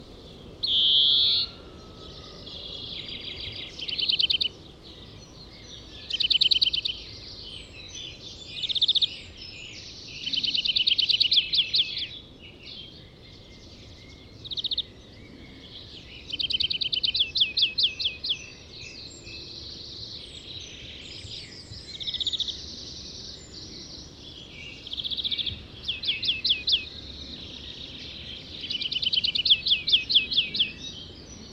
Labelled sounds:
European Greenfinch (Chloris chloris)
- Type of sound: song
- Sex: male
- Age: adult
- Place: Arrondissement d'Abbeville (near Ponthoile), Somme, Hauts-de-France, France
- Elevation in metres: 10
- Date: 2023-04-25 09:00